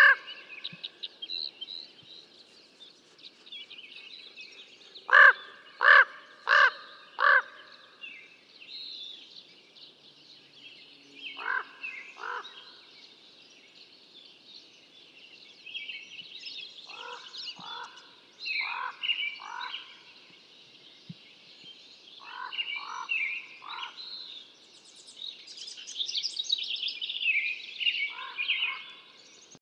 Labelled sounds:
Northern Raven (Corvus corax)
- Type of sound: call